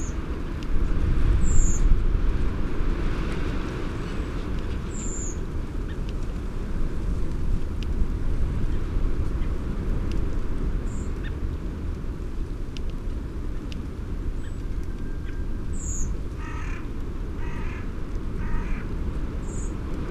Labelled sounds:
Redwing (Turdus iliacus)
- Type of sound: call